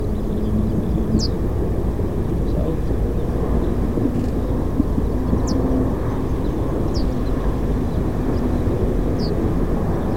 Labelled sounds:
Yellowhammer (Emberiza citrinella)
- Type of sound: flight call
- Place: Great Britain, North Yorkshire, England, United Kingdom
- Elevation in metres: 40
- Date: 2021-03-25 07:00